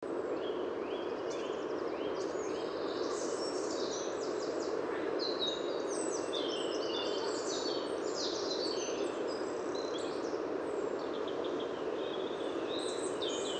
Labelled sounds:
European Green Woodpecker (Picus viridis)
- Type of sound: song
- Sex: male
- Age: adult
- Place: Bois de Vincennes, Paris, Île-de-France, France
- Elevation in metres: 60
- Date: 2020-03-08 09:30